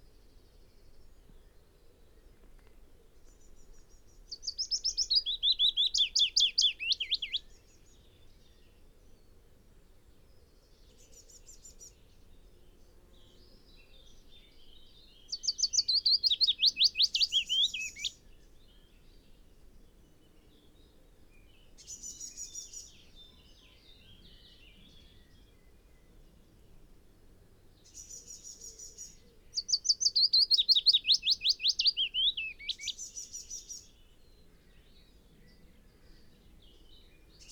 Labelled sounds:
Willow Warbler (Phylloscopus trochilus)
- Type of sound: song